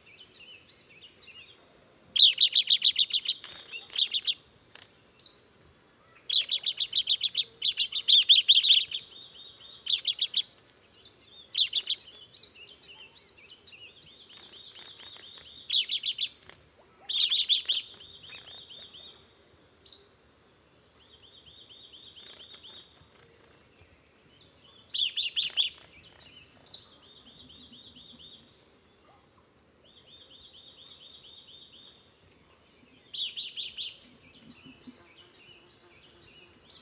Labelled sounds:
Red-billed Tyrannulet (Zimmerius cinereicapilla)
- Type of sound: song